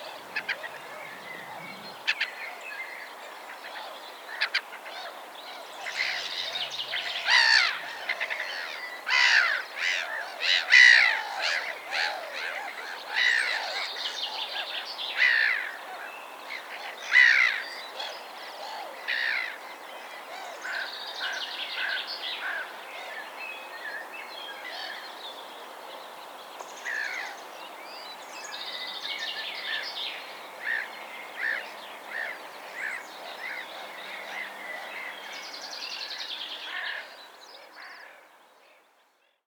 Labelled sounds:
Black-headed Gull (Chroicocephalus ridibundus)
- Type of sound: call